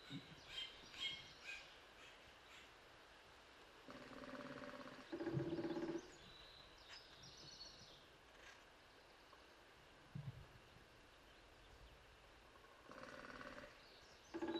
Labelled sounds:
Acorn Woodpecker (Melanerpes formicivorus)